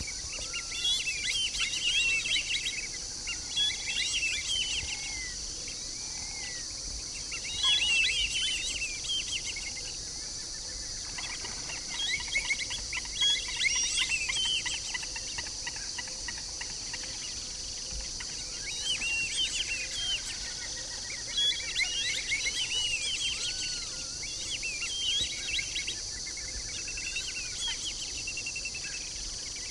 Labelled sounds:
Black-bellied Whistling Duck (Dendrocygna autumnalis)
- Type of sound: Call